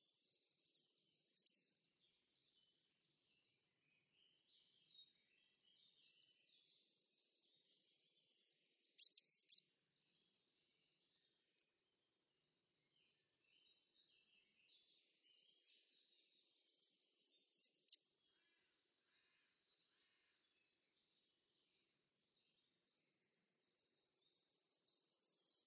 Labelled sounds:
Goldcrest (Regulus regulus)
- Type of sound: song